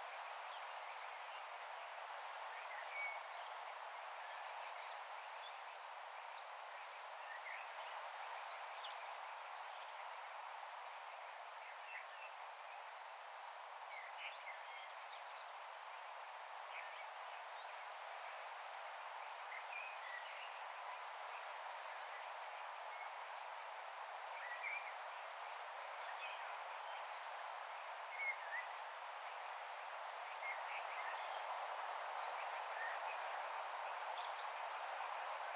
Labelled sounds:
Eurasian Blue Tit (Cyanistes caeruleus)